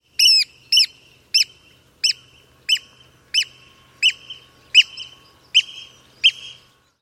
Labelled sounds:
Eurasian Oystercatcher (Haematopus ostralegus)
- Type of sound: alarm call
- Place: Håa, Levanger, Nord-Trøndelag, Norway
- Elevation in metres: 10
- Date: 2018-05-13 12:00